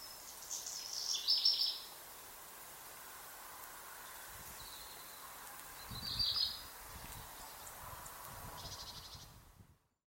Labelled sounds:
Black Redstart (Phoenicurus ochruros)
- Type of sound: song
- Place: Briteiros (Santo Estêvão), Guimarães, Braga, Portugal
- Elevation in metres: 130
- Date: 2022-10-05 11:44